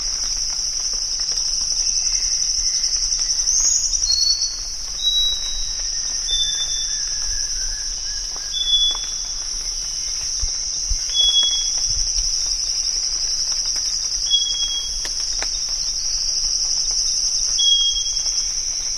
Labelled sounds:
Southern Nightingale-Wren (Microcerculus marginatus)
- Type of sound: song
- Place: - 9 am Ecuador Pañacocha Area, Amazon Lowlands surroundings of Pañacocha Lake
- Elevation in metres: 200
- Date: 2010-07-27